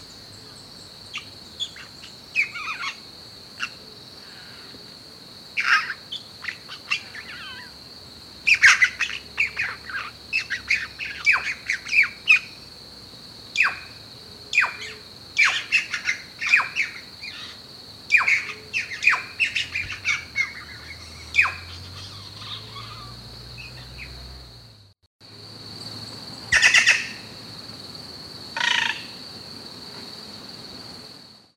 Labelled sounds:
Plush-crested Jay (Cyanocorax chrysops)
- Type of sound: call